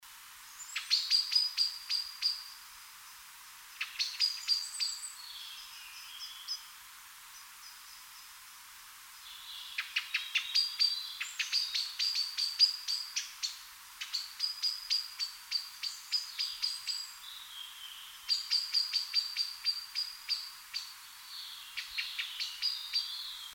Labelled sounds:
Common Blackbird (Turdus merula)
- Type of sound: call
- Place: Haunstetter Wald, Schwaben, Bayern, Germany
- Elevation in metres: 500
- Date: 2017-04-24 19:30